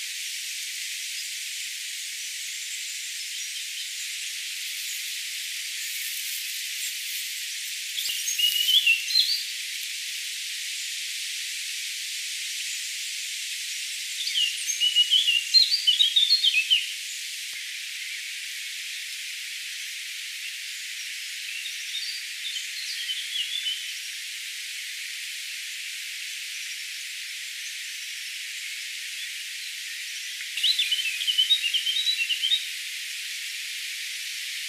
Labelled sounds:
Eurasian Blackcap (Sylvia atricapilla)
- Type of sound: song